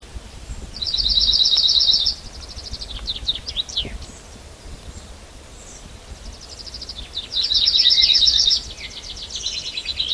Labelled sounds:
Cirl Bunting (Emberiza cirlus)
- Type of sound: song
- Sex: male
- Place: Kozi moghili, Strelcha, Pazardzhik Province, Bulgaria
- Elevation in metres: 650
- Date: 2015-05-23 12:43